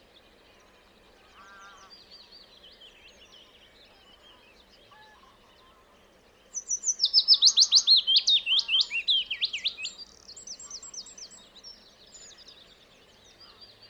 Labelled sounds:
Willow Warbler (Phylloscopus trochilus)
- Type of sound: song